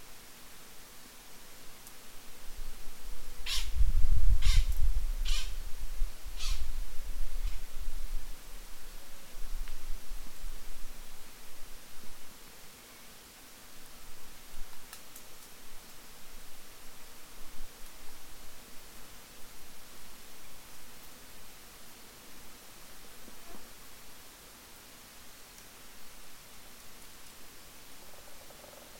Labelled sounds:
Pale-crested Woodpecker (Celeus lugubris)
- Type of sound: call